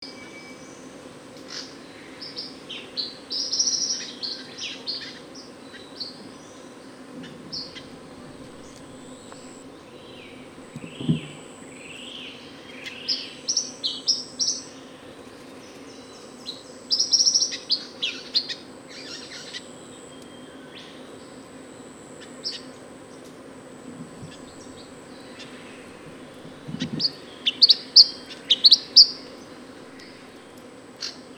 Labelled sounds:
Brown Gerygone (Gerygone mouki)
- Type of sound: song
- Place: Lake Eacham, Queensland, Australia
- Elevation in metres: 800
- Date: 2011-11-03 15:00